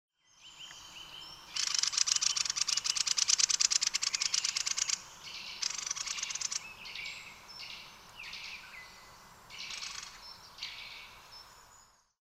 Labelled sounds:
Mistle Thrush (Turdus viscivorus)
- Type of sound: call
- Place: Bierbeek, Vlaams-Brabant, Vlaanderen, Belgium
- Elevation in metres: 110
- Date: 2021-02-04 09:45